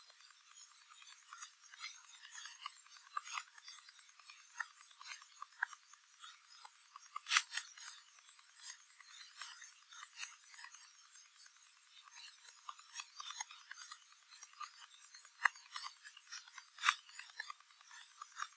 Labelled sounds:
Lichtenstein's Sandgrouse (Pterocles lichtensteinii)